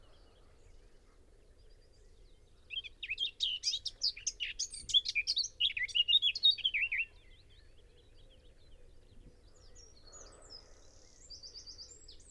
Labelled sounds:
Eurasian Blackcap (Sylvia atricapilla)
- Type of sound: song
- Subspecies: atricapilla
- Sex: male
- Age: adult
- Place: Ryedale District, (near West Lutton), North Yorkshire, England, United Kingdom
- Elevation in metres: 100
- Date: 2019-06-22 08:00